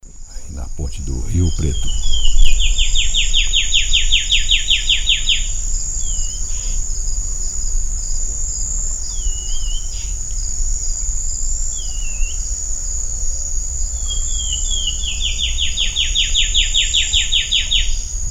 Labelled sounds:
Riverbank Warbler (Myiothlypis rivularis)
- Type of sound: song
- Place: rio Castro ou rio Preto, Itanhaem, SP, Brasil, Brazil
- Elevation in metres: 15
- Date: 2009-04-07